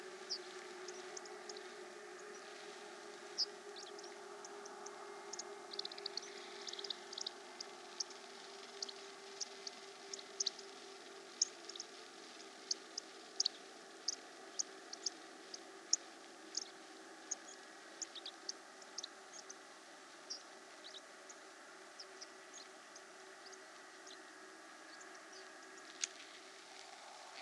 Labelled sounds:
Yellowhammer (Emberiza citrinella)
- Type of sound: flight call
- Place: Ablis, Yvelines, Île-de-France, France
- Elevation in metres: 160
- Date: 2020-01-25 17:00